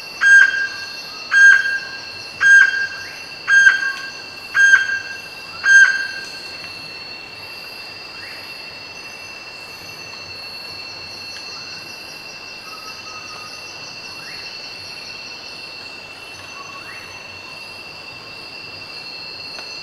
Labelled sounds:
Shovel-billed Kookaburra (Clytoceyx rex)
- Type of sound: song